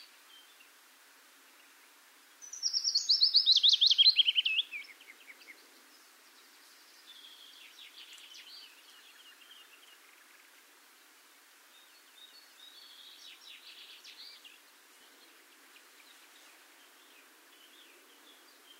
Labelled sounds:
Willow Warbler (Phylloscopus trochilus)
- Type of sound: song